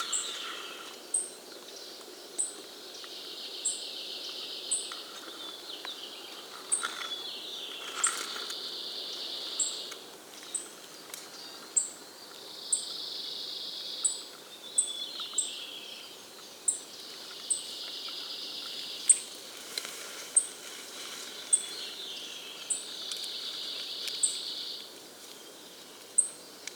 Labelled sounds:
Yellow-browed Bunting (Emberiza chrysophrys)
- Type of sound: call, flight call
- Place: Slyudyansky District, Irkutskaya oblast, Russian Federation
- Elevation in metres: 500
- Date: 2019-06-27 05:00